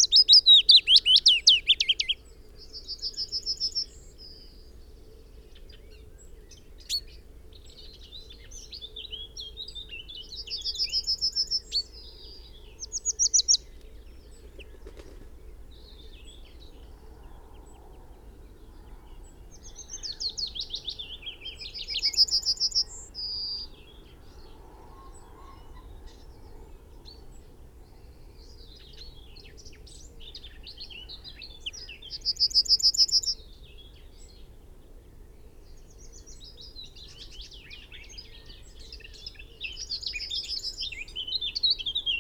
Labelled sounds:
Willow Warbler (Phylloscopus trochilus)
- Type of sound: song